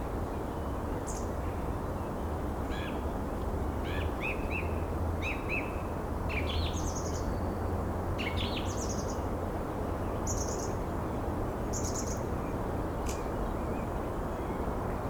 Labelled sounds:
Song Thrush (Turdus philomelos)
- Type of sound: song